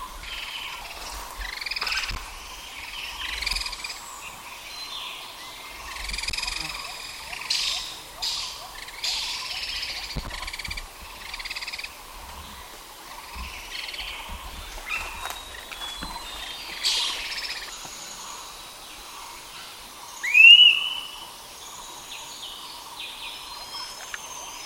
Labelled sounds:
Streaked Wren-Babbler (Gypsophila brevicaudata)
- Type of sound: call, song
- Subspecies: leucosticta
- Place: Fraser's Hill, Pahang, Malaysia
- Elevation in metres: 1200
- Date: 2014-07-26 08:30